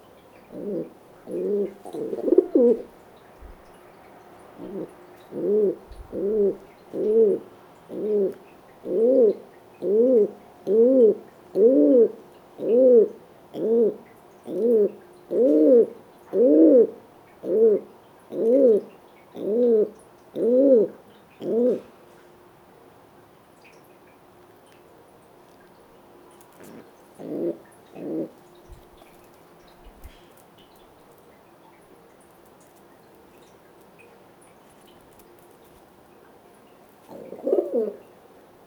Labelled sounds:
Rock Dove (Columba livia)
- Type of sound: call
- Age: adult
- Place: Paris, Arrondissement de Paris, Île-de-France, France
- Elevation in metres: 50
- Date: 2020-03-28 08:30
- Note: Pedro the friendly feral pigeon waiting for their daily handful of seeds. Background sounds: plic-ploc sounds from a nearby water point Distance: <50cm Equipment: Olympus LS-12 (internal mics)